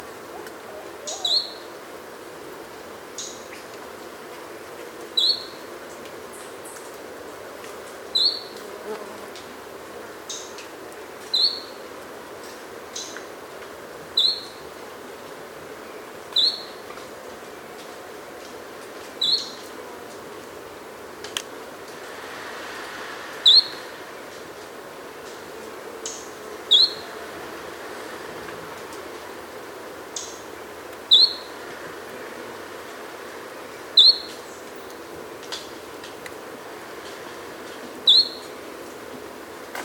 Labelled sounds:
Painted Manakin (Machaeropterus eckelberryi)
- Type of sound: call
- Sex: male
- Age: adult
- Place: Waqanki Lodge, Peru
- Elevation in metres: 1000
- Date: 2022-11-12 11:00